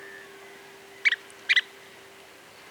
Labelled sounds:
Kentish Plover (Charadrius alexandrinus)
- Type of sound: call
- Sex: female
- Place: Dragey-Ronthon, Manche, Normandy, France
- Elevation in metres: 10
- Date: 2019-08-24 22:00